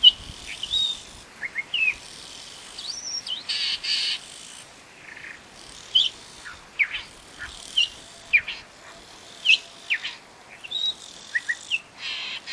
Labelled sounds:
Southern Fiscal (Lanius collaris)